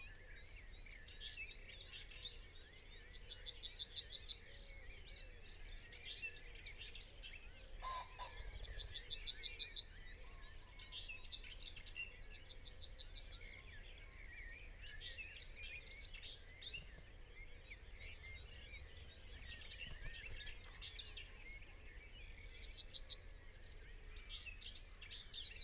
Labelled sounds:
Yellowhammer (Emberiza citrinella)
- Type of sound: song